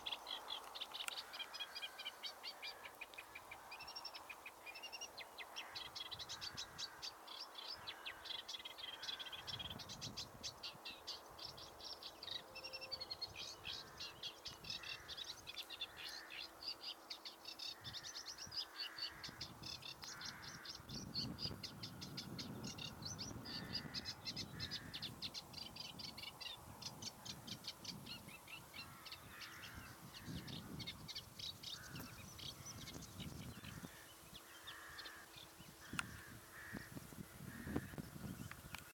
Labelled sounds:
Eurasian Reed Warbler (Acrocephalus scirpaceus)
- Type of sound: song